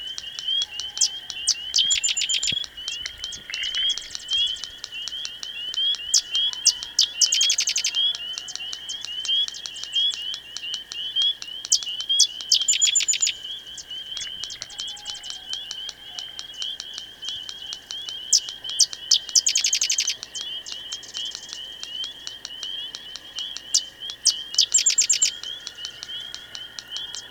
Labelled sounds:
Yellow Rail (Coturnicops noveboracensis)
- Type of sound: call